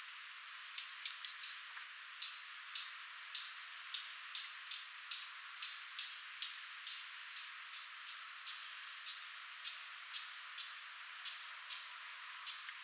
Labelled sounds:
Dusky Warbler (Phylloscopus fuscatus)
- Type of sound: call
- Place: Baikal Ringing Station, Tankhoy, Irkutsk, Russian Federation
- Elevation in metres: 440
- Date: 2018-05-19 18:26